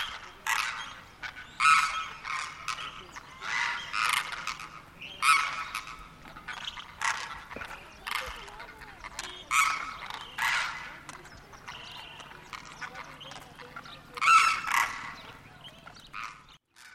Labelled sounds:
Demoiselle Crane (Grus virgo)